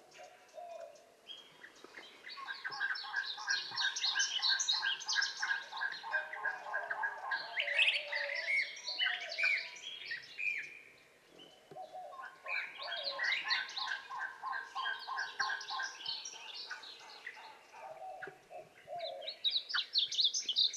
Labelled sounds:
Varied Bunting (Passerina versicolor)
- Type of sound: song